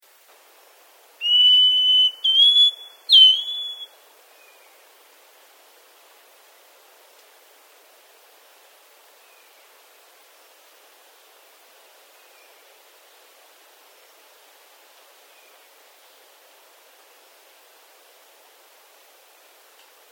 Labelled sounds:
Brown-winged Schiffornis (Schiffornis turdina)
- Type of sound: song
- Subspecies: steinbachi
- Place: Serranía Pilón, Pilón Lajas Biosphere Reserve, Beni, Bolivia
- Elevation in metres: 350
- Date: 1997-06-08 11:35
- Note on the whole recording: After playback. At 875 m. LNS #87826